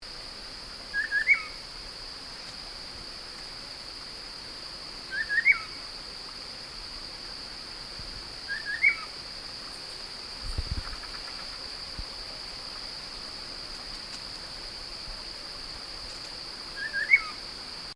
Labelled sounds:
White-breasted Wood Wren (Henicorhina leucosticta)
- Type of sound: song
- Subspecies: tropaea
- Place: Fince de Santa Theresa del Mogoton, Nueva Segovia, Nicaragua
- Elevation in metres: 1500
- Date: 2016-06-16 07:00
- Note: Singing from thick vine tangles along a road in a coffee plantation in heavily disturbed Pine-Oak forest